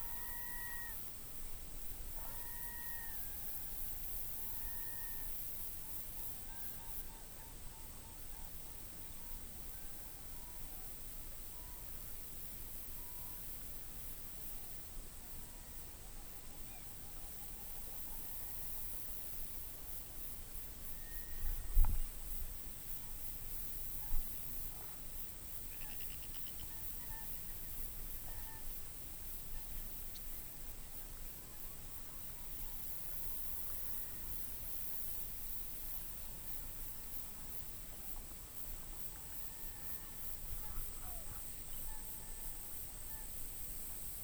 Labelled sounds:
Great Grebe (Podiceps major)
- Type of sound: song